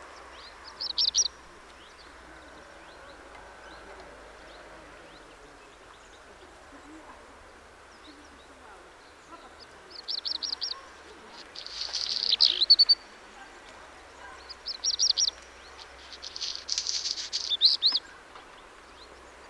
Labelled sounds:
Black Redstart (Phoenicurus ochruros)
- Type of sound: song